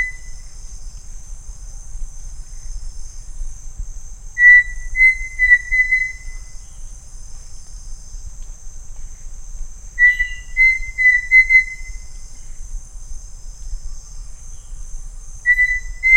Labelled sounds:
Pavonine Cuckoo (Dromococcyx pavoninus)
- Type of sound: song